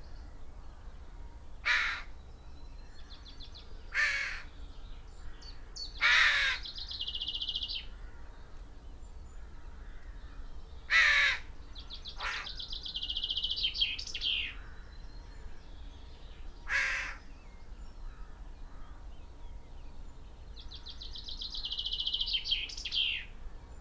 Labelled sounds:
Carrion Crow (Corvus corone)